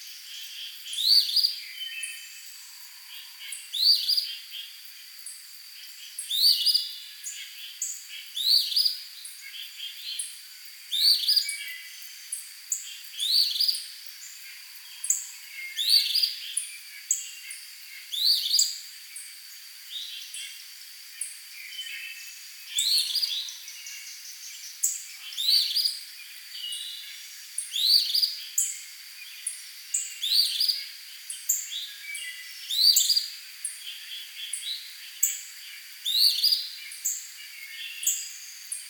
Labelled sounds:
Eastern Phoebe (Sayornis phoebe)
- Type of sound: song